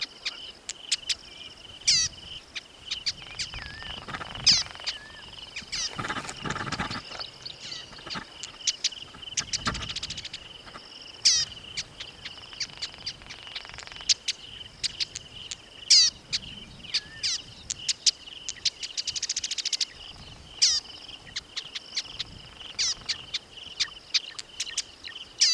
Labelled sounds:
Rock-loving Cisticola (Cisticola emini)